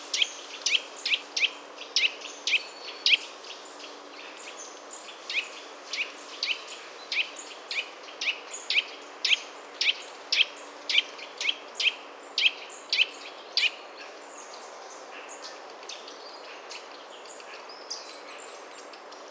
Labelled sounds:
Eurasian Nuthatch (Sitta europaea)
- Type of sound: "douit"
- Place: Place du Théâtre - Marche Saint-Romain (near Sèvres), Hauts-de-Seine, Île-de-France, France
- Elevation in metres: 50
- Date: 2020-11-03 07:30